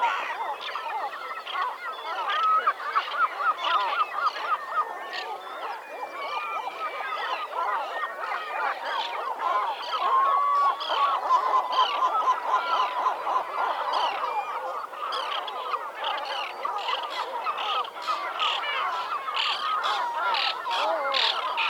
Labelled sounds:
Vega Gull (Larus vegae)
- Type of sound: call